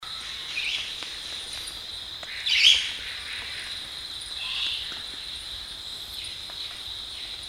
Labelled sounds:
Song Parrot (Geoffroyus heteroclitus)
- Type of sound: call
- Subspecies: heteroclitus
- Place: Baranaigasi Ridge, Makira, Solomon Islands
- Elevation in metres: 900
- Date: 2006-12-03 05:41
- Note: Not seen. Tape ref. A 272